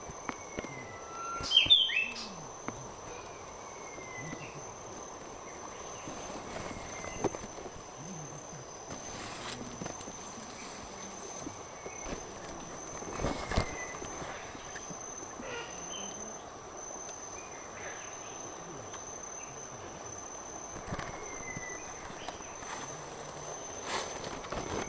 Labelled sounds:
Fiji Bush Warbler (Horornis ruficapilla)
- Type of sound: call
- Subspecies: castaneopterus
- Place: Tukavesi, Natewa, Northern Division, Fiji
- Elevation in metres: 10
- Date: 2012-06-16 08:30